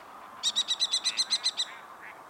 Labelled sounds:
Common Kestrel (Falco tinnunculus)
- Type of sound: flight call
- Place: Zouweboezem, Zuid-Holland, Netherlands
- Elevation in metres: 0
- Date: 2019-10-19 16:36